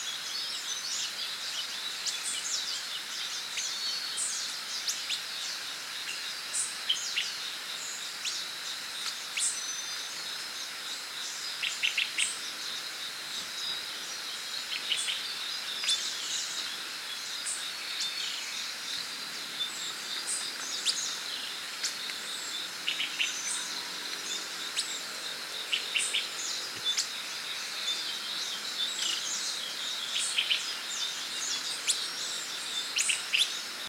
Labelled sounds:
Mindanao White-eye (Heleia goodfellowi)
- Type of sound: call